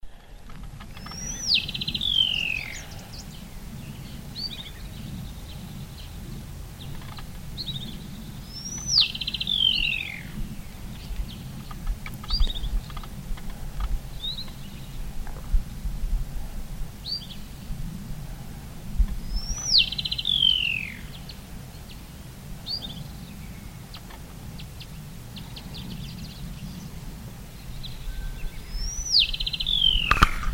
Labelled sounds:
African Rock Pipit (Anthus crenatus)
- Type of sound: song
- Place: 25 km north of Graaff Reinet, South Africa
- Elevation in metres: 1200
- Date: 2014-04-26 08:30
- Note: Common species of the Karoo. Calls from a prominent bush or rock